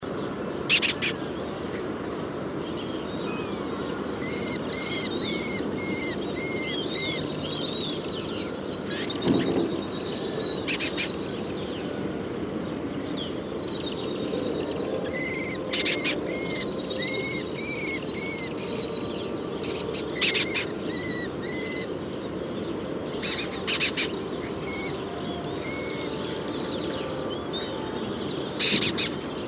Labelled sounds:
Lesser Kestrel (Falco naumanni)
- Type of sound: call
- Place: Trujillo, Cáceres, Spain
- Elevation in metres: 500
- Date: 2010-03-30 08:06
- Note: Nesting colony on the corrida, unavoidable noises from the town. Trisylabic are flight calls